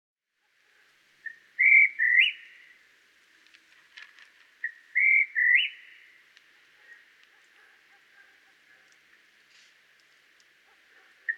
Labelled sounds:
Dusky Nightjar (Antrostomus saturatus)
- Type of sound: song
- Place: Sendero los Quetzales (Cerro Punta side), Panama
- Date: 2015-03-02 19:00